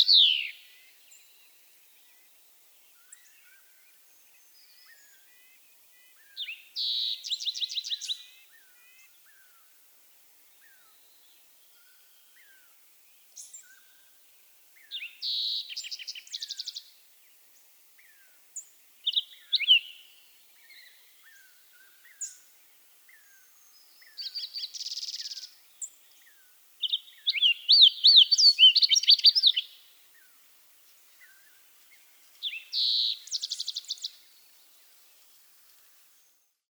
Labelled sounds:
Green-tailed Towhee (Pipilo chlorurus)
- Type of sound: song